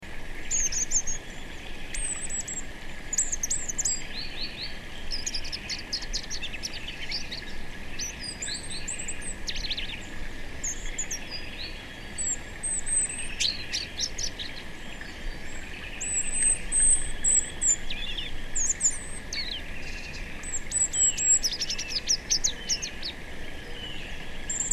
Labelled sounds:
European Robin (Erithacus rubecula)
- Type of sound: song
- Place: Poland Jeżyce, Poznań, Wielkopolskie Voivodeship, Poland
- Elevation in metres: 90
- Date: 2013-03-26 07:30